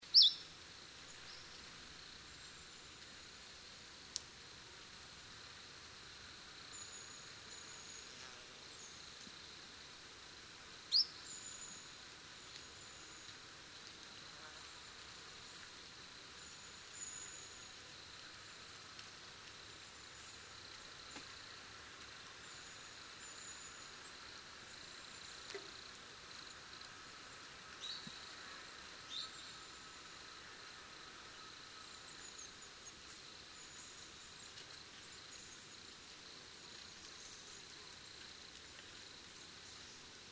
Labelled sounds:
Common Chiffchaff (Phylloscopus collybita)
- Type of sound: call, sweeoo call
- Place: L'Anoia (near Veciana), Barcelona, Cataluña, Spain
- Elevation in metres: 550
- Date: 2016-10-25 16:08